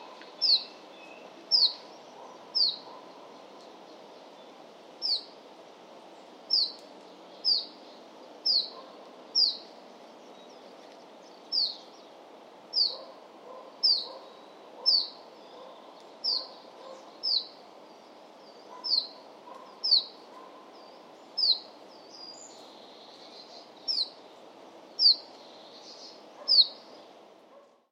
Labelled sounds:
Iberian Chiffchaff (Phylloscopus ibericus)
- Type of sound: call